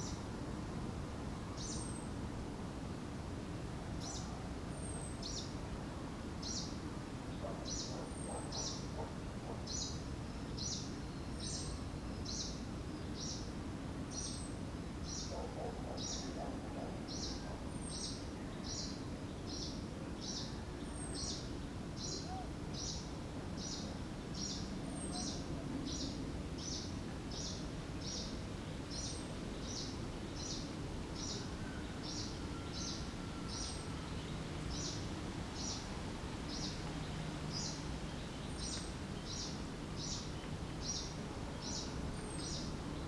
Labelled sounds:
Greenish Warbler (Phylloscopus trochiloides)
- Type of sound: call